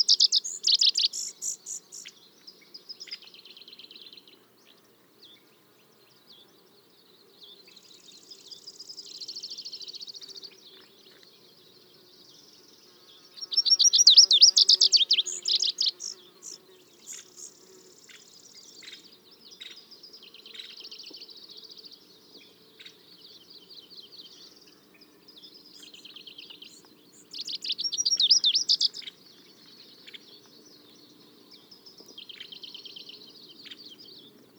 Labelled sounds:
Rufous-crowned Sparrow (Aimophila ruficeps)
- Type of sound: song